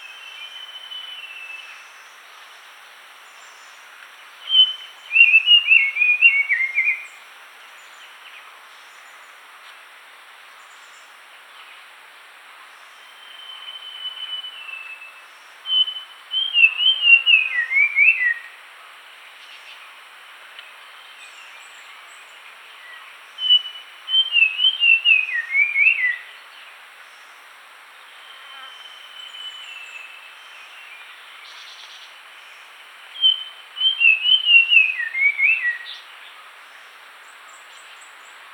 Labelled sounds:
Pale Blue Flycatcher (Cyornis unicolor)
- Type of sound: song